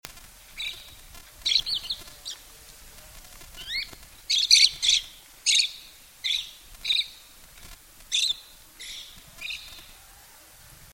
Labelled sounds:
Rosy-faced Lovebird (Agapornis roseicollis)
- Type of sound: call
- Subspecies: roseicollis
- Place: Erongo, Namibia
- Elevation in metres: 1200
- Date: 2009-11-13 18:48